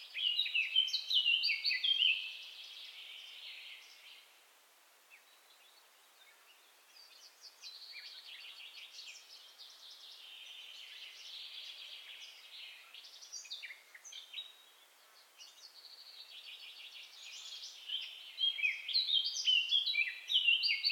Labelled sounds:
Eurasian Blackcap (Sylvia atricapilla)
- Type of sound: song